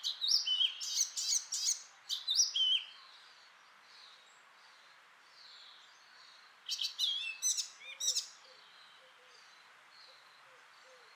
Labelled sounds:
Icterine Warbler (Hippolais icterina)
- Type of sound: song